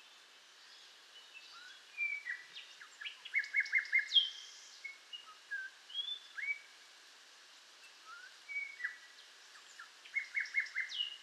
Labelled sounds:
Sinaloa Wren (Thryophilus sinaloa)
- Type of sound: song